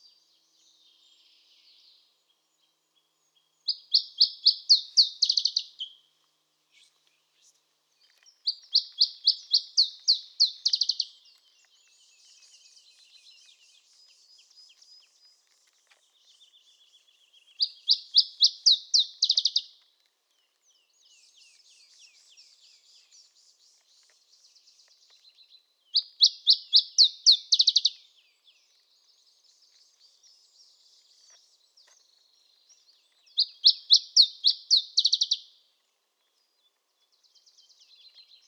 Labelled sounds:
Iberian Chiffchaff (Phylloscopus ibericus)
- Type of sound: song